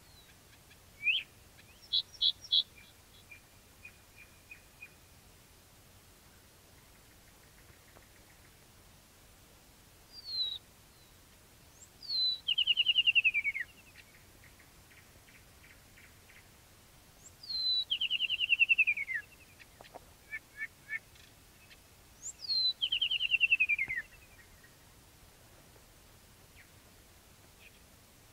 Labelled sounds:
Blyth's Reed Warbler (Acrocephalus dumetorum)